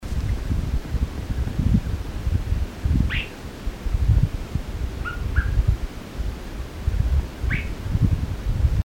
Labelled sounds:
Blackish Tapaculo (Scytalopus latrans)
- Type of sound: brzk
- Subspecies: latrans
- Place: Pichincha: Loma Yanayacu Polylepis forest, Volcán Pichincha, Ecuador
- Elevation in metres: 3750
- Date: 1992-03-07